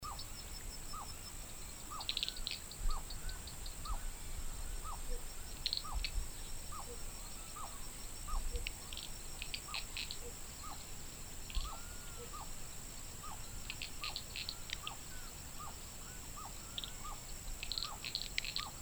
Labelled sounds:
Stripe-backed Bittern (Ixobrychus involucris)
- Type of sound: song
- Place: Bañado Los Osos (Estancia Los Osos), Romang, San Javier, Santa Fe, Argentina
- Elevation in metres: 70
- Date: 2010-03-26